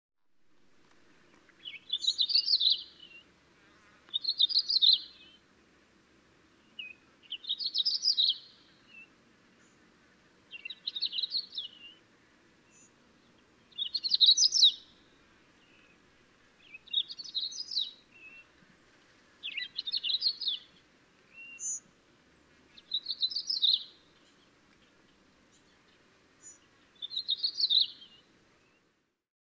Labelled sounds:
Yellow-bellied Eremomela (Eremomela icteropygialis)
- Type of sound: song
- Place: Awash National Park, Ethiopia
- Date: 2015-12-05 14:00